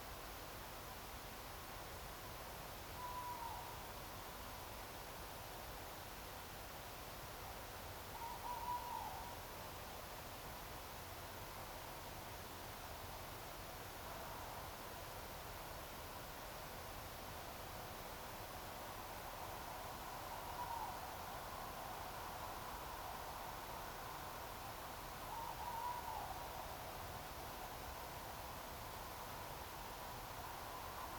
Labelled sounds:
Tawny Owl (Strix aluco)
- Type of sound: song
- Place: Norwich, Norfolk, England, United Kingdom
- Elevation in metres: 10
- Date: 2020-09-01 23:30